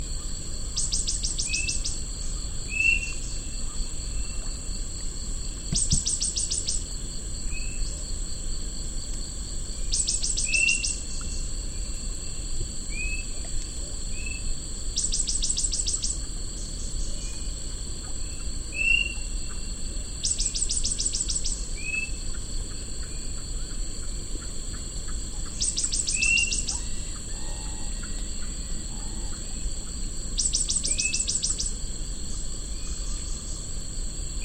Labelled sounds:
Black-chested Sparrow (Peucaea humeralis)
- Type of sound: song
- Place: Presa de los carros, Chietla, Puebla, Mexico
- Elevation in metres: 1100
- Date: 2016-08-10 07:00
- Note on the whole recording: WILDTRONICS MONO AMPLIFIED DR05 PROBABLY DAWN SONG